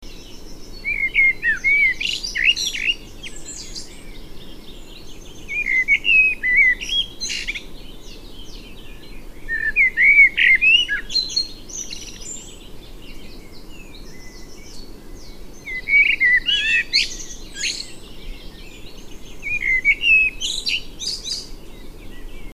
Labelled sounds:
Common Blackbird (Turdus merula)
- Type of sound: song
- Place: F65 - GEDRE, Ayrues, France
- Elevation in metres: 1200
- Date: 2010-06-01